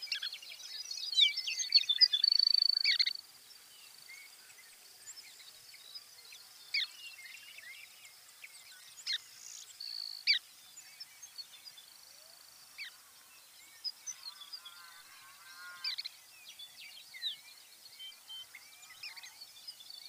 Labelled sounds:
Chestnut-collared Longspur (Calcarius ornatus)